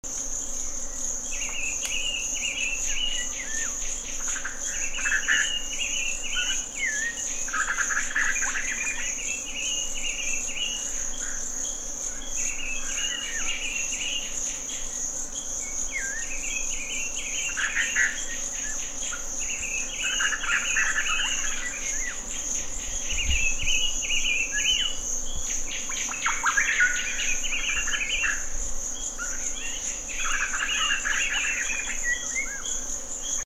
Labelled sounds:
East Coast Akalat (Sheppardia gunningi)
- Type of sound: song
- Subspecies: bensoni
- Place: Mokwazi Forest, nr Chibaka, Nkhata Bay, Northern Region, Malawi
- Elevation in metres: 600
- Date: 2015-12-03 06:23